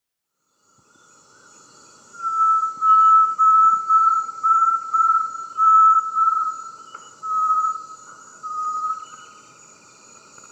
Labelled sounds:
Great Tinamou (Tinamus major)
- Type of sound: song
- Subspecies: peruvianus
- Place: Pastaza: Kapawi area, left bank Río Pastaza, Ecuador
- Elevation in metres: 250